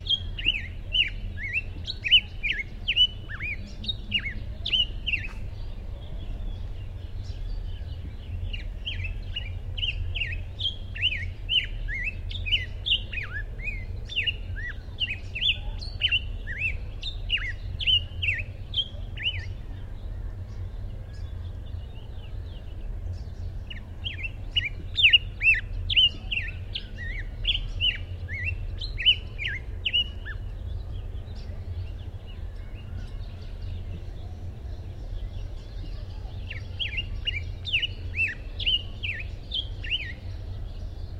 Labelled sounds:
Black-headed Grosbeak (Pheucticus melanocephalus)
- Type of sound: song
- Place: Campo de Golf - Malinalco - Estado de México - México, Mexico
- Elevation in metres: 2100
- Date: 2016-05-29 08:00